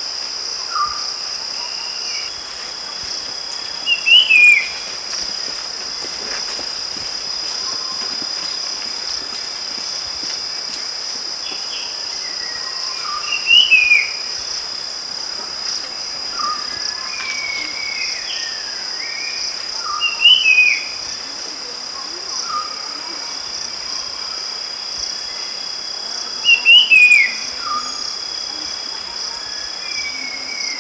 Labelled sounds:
Brown-capped Babbler (Pellorneum fuscocapillus)
- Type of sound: song